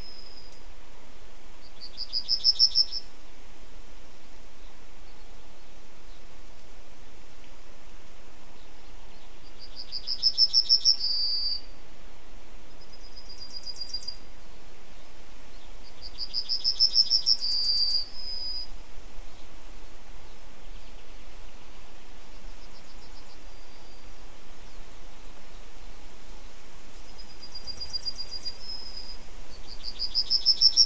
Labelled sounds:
Yellowhammer (Emberiza citrinella)
- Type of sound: song